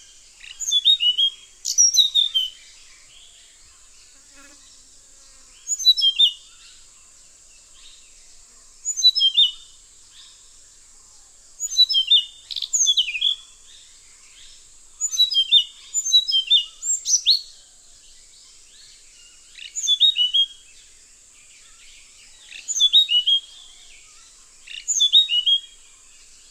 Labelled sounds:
Blue-throated Blue Flycatcher (Cyornis rubeculoides)
- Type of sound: song